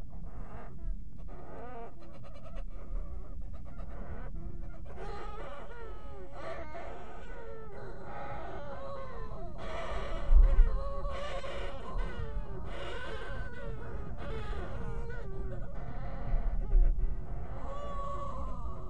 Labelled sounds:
Yelkouan Shearwater (Puffinus yelkouan)